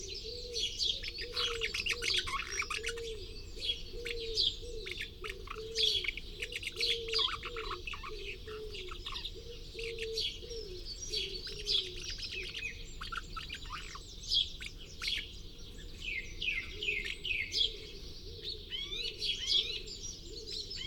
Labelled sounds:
Common House Martin (Delichon urbicum)
- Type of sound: begging call, call
- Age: juvenile
- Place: Ryedale District (near Helperthorpe), North Yorkshire, England, United Kingdom
- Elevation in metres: 80
- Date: 2007-07-19 04:52
- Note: House martin calls ... not filtered ... parabolic ... recorded near to bird's nest